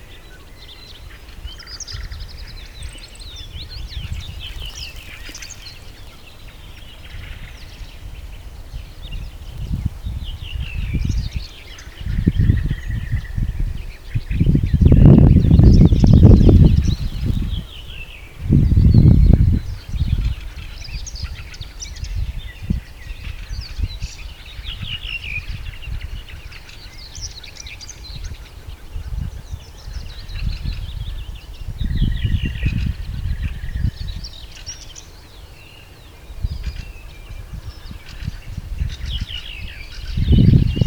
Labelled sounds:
Redwing (Turdus iliacus)
- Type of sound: song